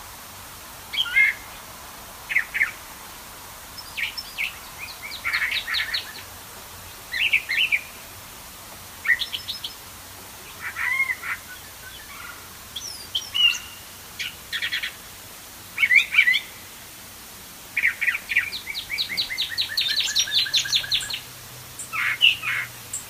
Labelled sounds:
Brown Thrasher (Toxostoma rufum)
- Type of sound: song